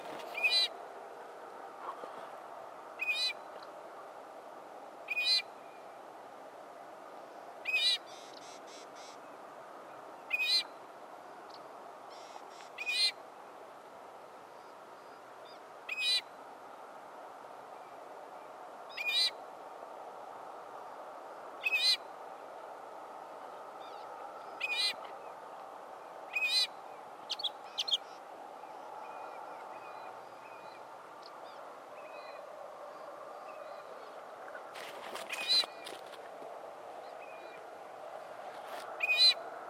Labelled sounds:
Cape Longclaw (Macronyx capensis)
- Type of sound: call
- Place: Grahamstown, Western District, Eastern Cape, South Africa
- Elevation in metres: 650
- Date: 2017-05-18 05:30
- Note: Bird seen calling from a low shrub as the sun was setting in late autumn